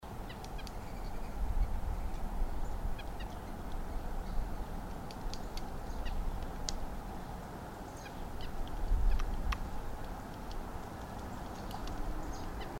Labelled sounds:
White-breasted Nuthatch (Sitta carolinensis)
- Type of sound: call, drumming
- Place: Beaudette Park, Oakland County, Michigan, United States
- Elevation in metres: 280
- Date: 2016-01-08 14:00